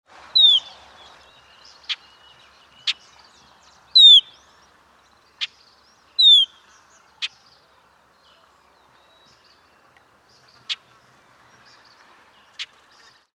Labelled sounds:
Greyish Baywing (Agelaioides badius)
- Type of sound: call
- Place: San Jose de las Salinas, Córdoba, Argentina
- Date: 2013-10-25 09:00